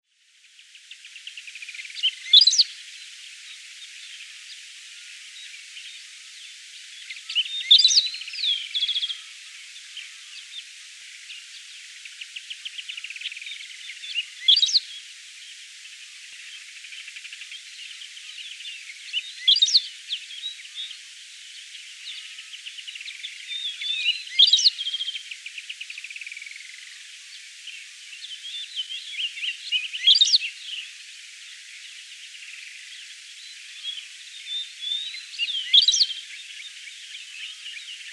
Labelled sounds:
Pampa Finch (Embernagra platensis)
- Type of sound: song
- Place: Otamendi, Campana, Buenos Aires, Argentina
- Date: 2001-11-22